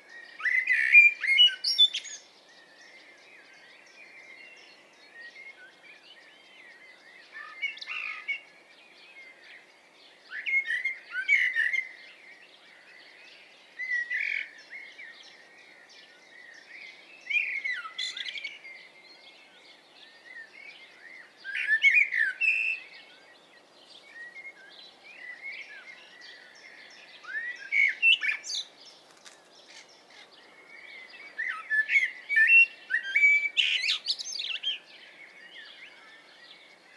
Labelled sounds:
Common Blackbird (Turdus merula)
- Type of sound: song